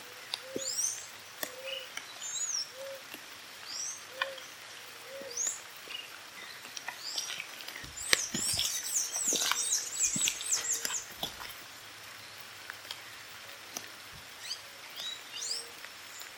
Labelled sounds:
Blue-grey Tanager (Thraupis episcopus)
- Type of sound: call, song
- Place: Cidelândia, Reserva da Suzano, Maranhão: BR, Brazil
- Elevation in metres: 320
- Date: 2022-12-03 8:29